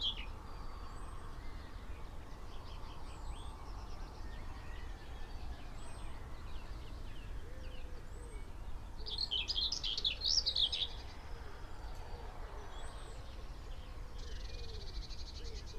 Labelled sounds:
Common Chiffchaff (Phylloscopus collybita)